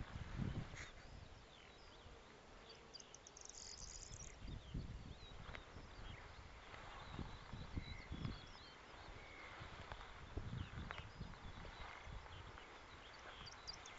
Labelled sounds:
Corn Bunting (Emberiza calandra)
- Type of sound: song